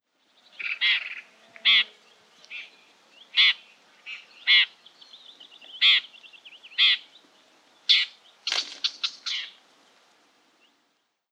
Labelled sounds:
Red-backed Shrike (Lanius collurio)
- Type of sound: call
- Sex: male
- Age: adult
- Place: Djäkneböle, Umeå, Västerbottens län, Sweden
- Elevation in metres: 40
- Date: 2022-07-31 08:30